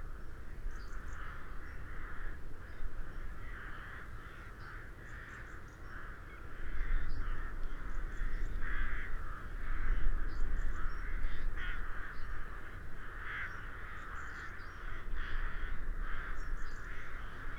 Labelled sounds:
Rook (Corvus frugilegus)